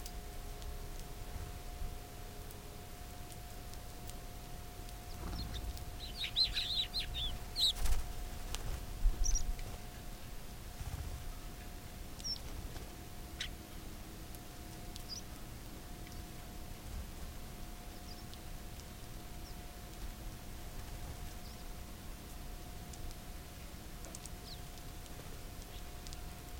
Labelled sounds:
Grey-crowned Rosy Finch (Leucosticte tephrocotis)
- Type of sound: call